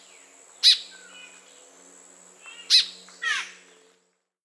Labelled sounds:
Crimson-backed Tanager (Ramphocelus dimidiatus)
- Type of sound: call
- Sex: male
- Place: Mana Dulce, Cundinamarca, Colombia
- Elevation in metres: 380
- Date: 2018-07-23 15:00